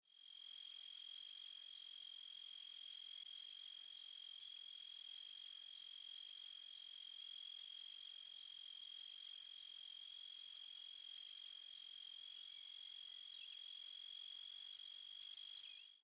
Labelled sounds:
Black-masked Finch (Coryphaspiza melanotis)
- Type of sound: song
- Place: Mbaracayu, Aguara nu, Canindeyu, Paraguay
- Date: 1999-12-11